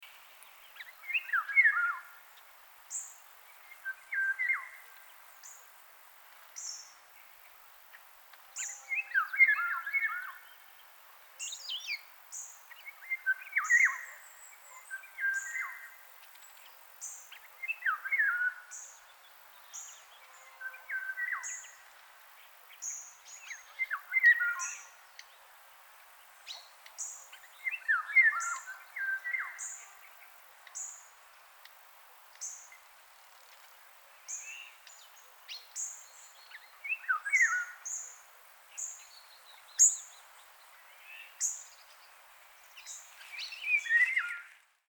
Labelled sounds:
Eurasian Golden Oriole (Oriolus oriolus)
- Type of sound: call, song
- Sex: male
- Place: Działdowo (near Księży Dwór), Działdowo County, Warmińsko-mazurskie, Poland
- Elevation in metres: 160
- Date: 2013-07-28 08:00
- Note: Two males. In the foreground the same bird (XC143880) and (XC143885). At the edge of the mixed forest. The area observed a group of juveniles and female